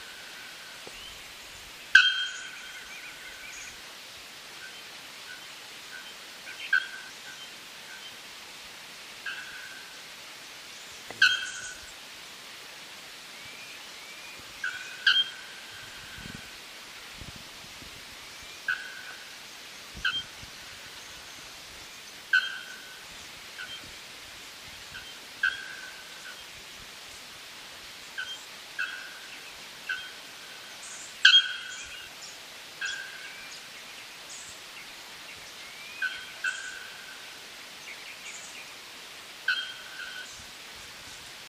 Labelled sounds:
Bare-throated Bellbird (Procnias nudicollis)
- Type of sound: song